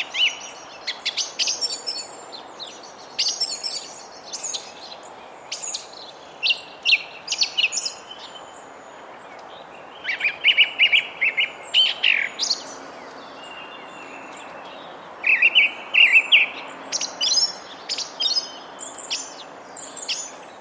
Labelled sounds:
Song Thrush (Turdus philomelos)
- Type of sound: song